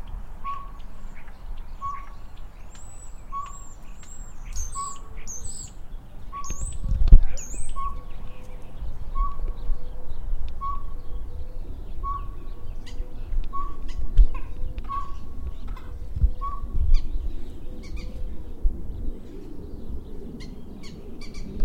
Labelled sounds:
Northern Pygmy Owl (Glaucidium californicum)
- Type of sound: song